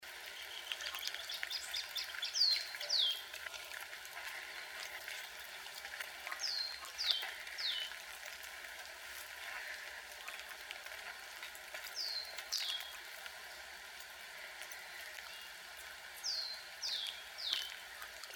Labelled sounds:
Slaty Brushfinch (Atlapetes schistaceus)